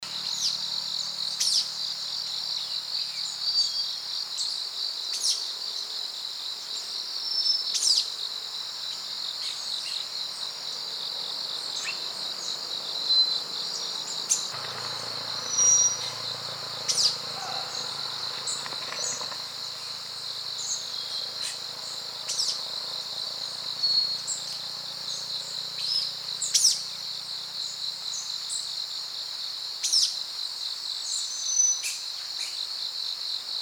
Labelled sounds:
McGregor's Cuckooshrike (Malindangia mcgregori)
- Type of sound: call
- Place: New Bataan, Compostela Valley, Davao Region, Philippines
- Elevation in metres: 1200
- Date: 2020-02-15 07:13